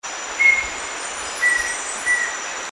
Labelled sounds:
Black-faced Antthrush (Formicarius analis)
- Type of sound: song
- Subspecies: hoffmanni
- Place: Bosque del Rio Tigre Lodge, Osa Peninsula, Costa Rica
- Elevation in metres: 100
- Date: 2012-07-02
- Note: three note song